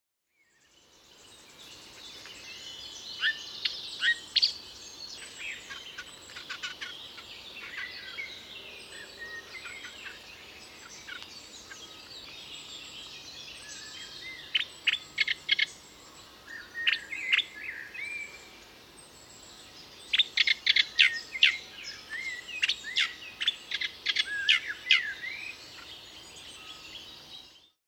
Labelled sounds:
Eurasian Reed Warbler (Acrocephalus scirpaceus)
- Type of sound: call, song
- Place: Bornem, Antwerpen, Vlaanderen, Belgium
- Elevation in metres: 0
- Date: 2020-05-26 07:00